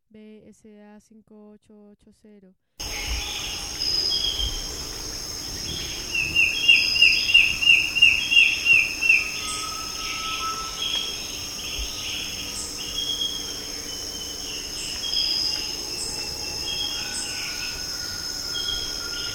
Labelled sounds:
Black-headed Antbird (Percnostola rufifrons)